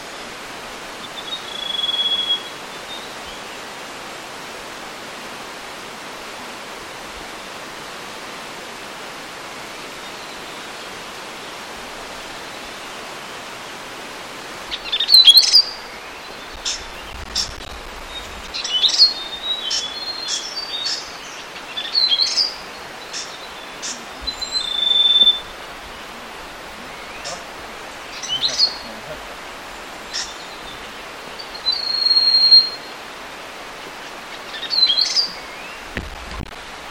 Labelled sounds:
Mountain Tailorbird (Phyllergates cucullatus)
- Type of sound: song
- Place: Gunung Gede National Park, Java, Indonesia
- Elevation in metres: 1800
- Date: 2014-09-30 09:30